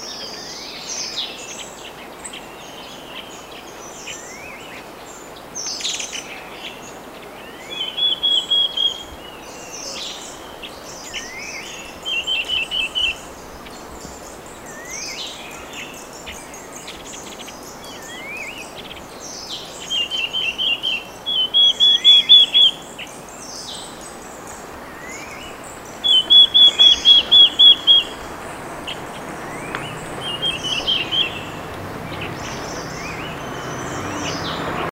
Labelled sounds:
Whiskered Yuhina (Yuhina flavicollis)
- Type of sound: song